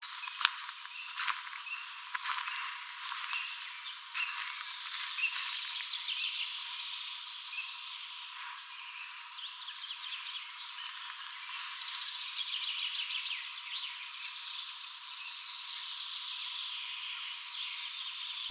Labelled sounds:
Eurasian Teal (Anas crecca)
- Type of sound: flight call
- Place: Zavolzhe, Russian Federation
- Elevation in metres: 90
- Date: 2014-05-22 08:30